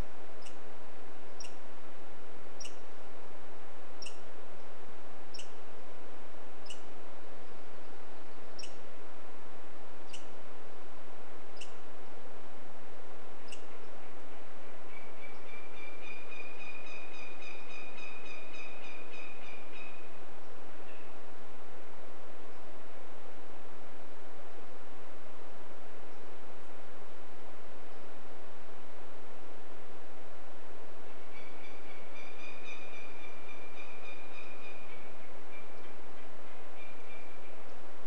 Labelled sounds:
Northern Goshawk (Accipiter gentilis)
- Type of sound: call